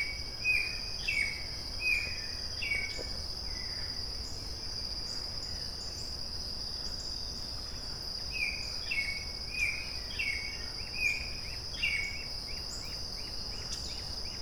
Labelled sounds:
Red-crowned Ant Tanager (Habia rubica)
- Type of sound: song